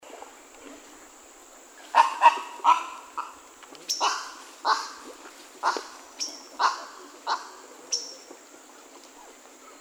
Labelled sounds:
Black-crowned Night Heron (Nycticorax nycticorax)
- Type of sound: call
- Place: Hato Pinero, Cojedes, Venezuela
- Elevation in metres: 70
- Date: 2008-01-27 08:00
- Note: Calls in flight from immature bird as if flushed ahead of our boat